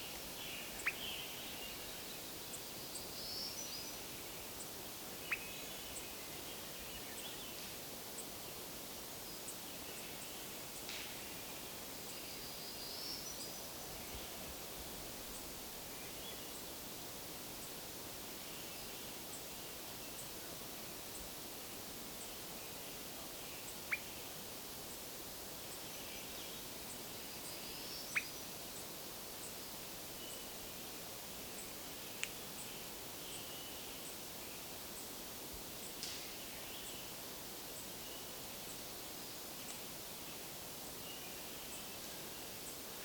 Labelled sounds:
Swainson's Thrush (Catharus ustulatus)
- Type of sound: call
- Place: Bowman Lake GNP, Flathead County, Montana, United States
- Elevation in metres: 1200
- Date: 2017-06-17 20:31